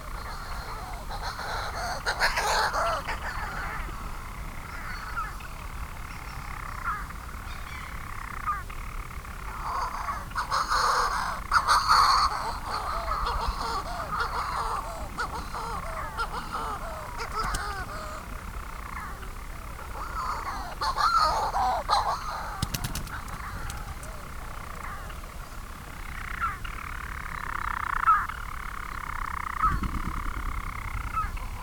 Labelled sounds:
Manx Shearwater (Puffinus puffinus)